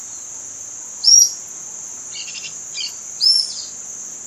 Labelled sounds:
Yellow-olive Flatbill (Tolmomyias sulphurescens)
- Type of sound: song
- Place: Setor Samambaia, mata seca, perto da UFG-Agronomia, Goiânia-Goiás, Brazil
- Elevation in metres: 750
- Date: 2019-05-07 10:13